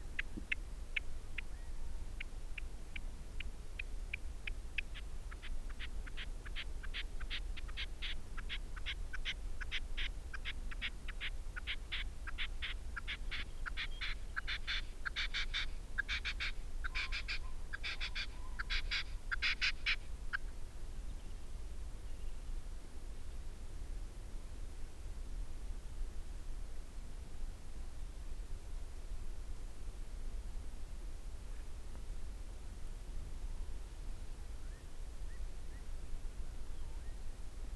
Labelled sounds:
Red-legged Partridge (Alectoris rufa)